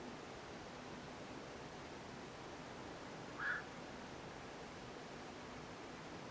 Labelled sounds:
Black-crowned Night Heron (Nycticorax nycticorax)
- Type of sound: nocturnal flight call
- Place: Valencia city, Comunidad Valenciana, Spain
- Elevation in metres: 10
- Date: 2020-05-03 01:18
- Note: Nocturnal recording in the city. Unedited